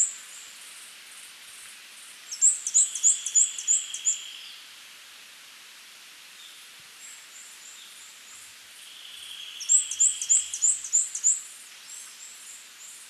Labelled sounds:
White-chinned Sapphire (Chlorestes cyanus)
- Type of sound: song